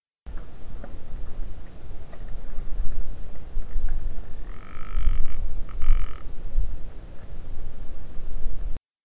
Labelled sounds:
Rock Ptarmigan (Lagopus muta)
- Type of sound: call, song
- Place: Oberallgäu (near Bad Hindelang), Schwaben, Bayern, Germany
- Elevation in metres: 2000
- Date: 2015-07-13 21:30